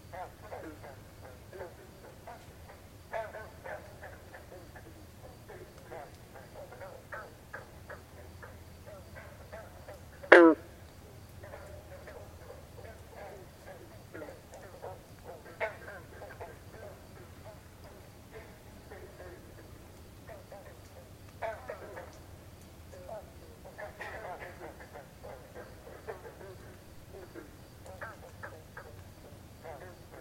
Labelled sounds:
Bronze Frog (Aquarana clamitans)
- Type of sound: advertisement call